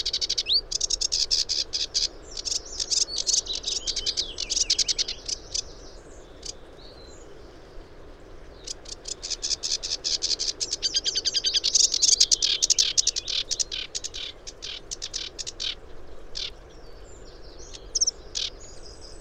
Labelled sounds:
Sedge Warbler (Acrocephalus schoenobaenus)
- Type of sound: song